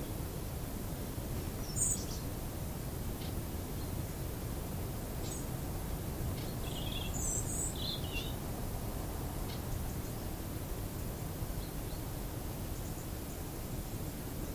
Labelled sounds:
Eurasian Reed Warbler (Acrocephalus scirpaceus)
- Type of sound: call